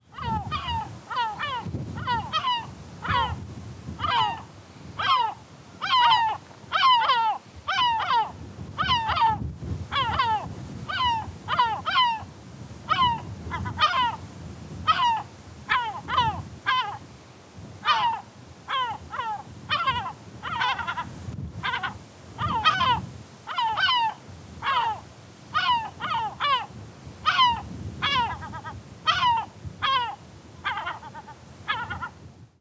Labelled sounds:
Yellow-legged Gull (Larus michahellis)
- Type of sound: flight call
- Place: Sapal da Aldeia Nova, Vila Real de Santo António, Faro, Portugal
- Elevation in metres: 0
- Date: 2022-06-26 08:34